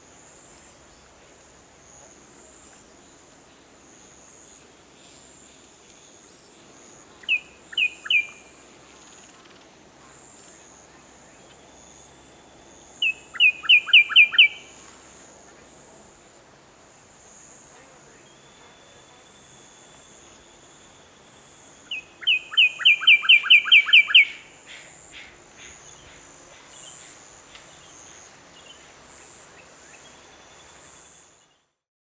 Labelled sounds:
Northern Cardinal (Cardinalis cardinalis)
- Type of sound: song